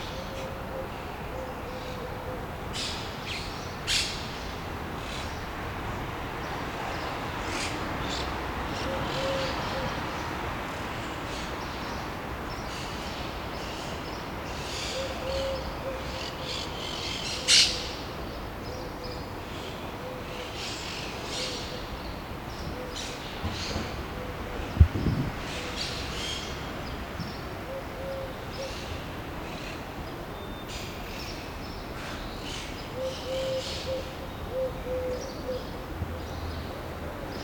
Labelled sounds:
Monk Parakeet (Myiopsitta monachus)